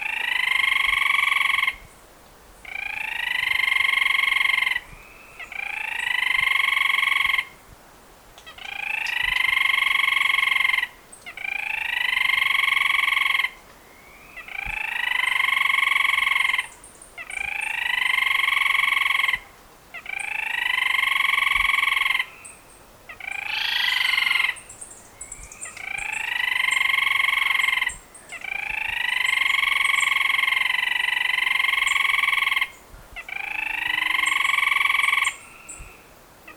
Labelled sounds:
Pale-bellied Tapaculo (Scytalopus griseicollis)